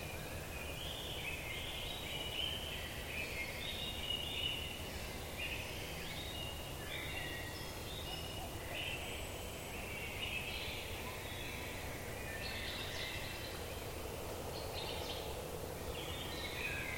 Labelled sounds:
Hazel Grouse (Tetrastes bonasia)
- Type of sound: song